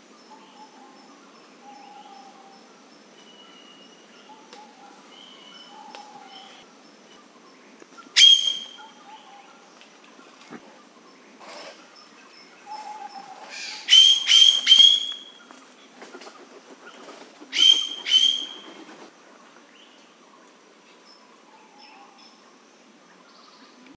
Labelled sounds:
Indochinese Green Magpie (Cissa hypoleuca)
- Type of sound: call